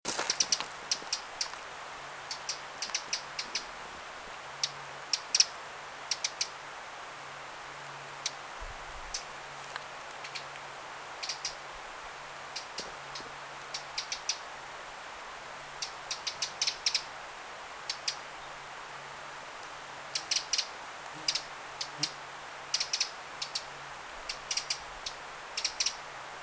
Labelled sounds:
Eurasian Wren (Troglodytes troglodytes)
- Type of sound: alarm call
- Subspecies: indigenus
- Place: Coylumbridge, Rothiemurchus National Park, Scotland, United Kingdom
- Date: 2006-08-12